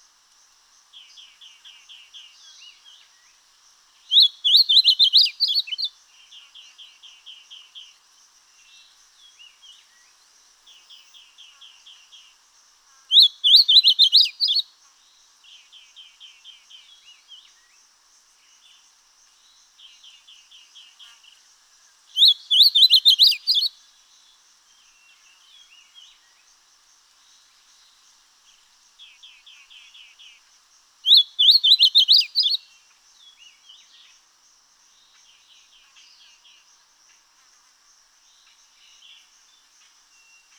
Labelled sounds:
Blue Bunting (Cyanocompsa parellina)
- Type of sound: song